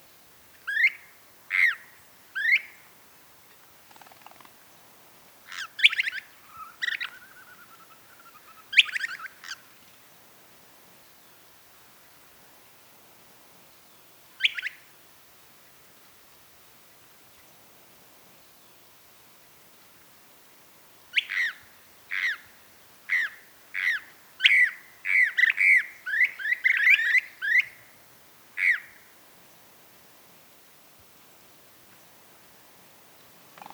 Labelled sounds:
Brown-crested Flycatcher (Myiarchus tyrannulus)
- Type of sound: call